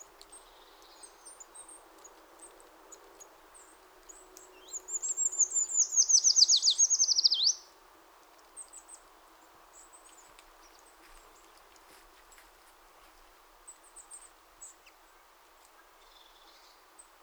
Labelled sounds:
Eurasian Treecreeper (Certhia familiaris)